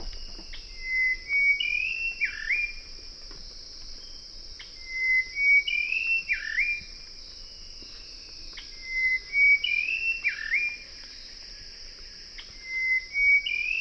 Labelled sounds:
Rusty Mouse-warbler (Origma murina)
- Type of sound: song
- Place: Kota Waisai, Kabupaten Raja Ampat, Papua Barat, Indonesia
- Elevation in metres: 30
- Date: 2017-09-05 10:30